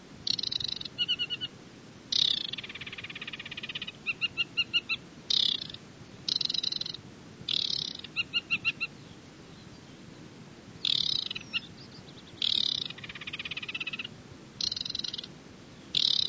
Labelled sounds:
Aquatic Warbler (Acrocephalus paludicola)
- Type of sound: song